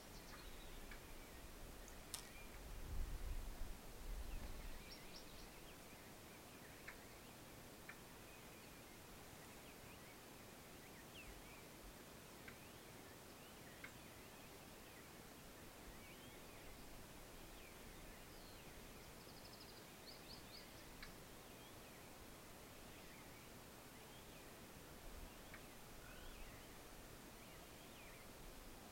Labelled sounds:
Yemen Thrush (Turdus menachensis)